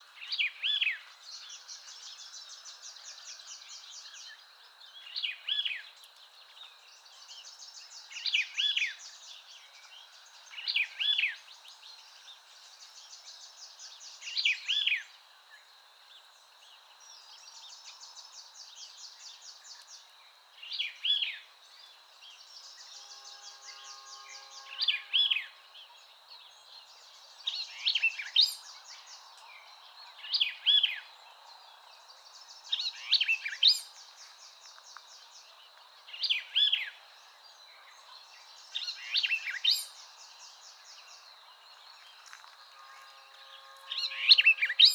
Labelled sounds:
Slaty Vireo (Vireo brevipennis)
- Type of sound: song
- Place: MEX OAX MONTE ALBAN, Mexico
- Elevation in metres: 1800
- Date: 2022-07-05 07:59